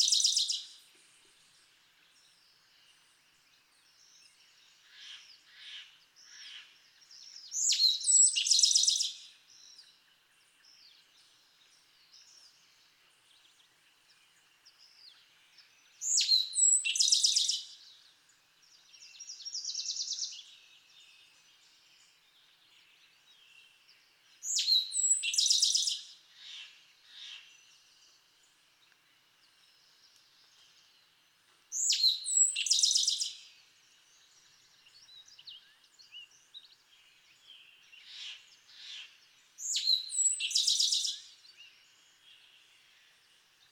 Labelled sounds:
Collared Towhee (Pipilo ocai)
- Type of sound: song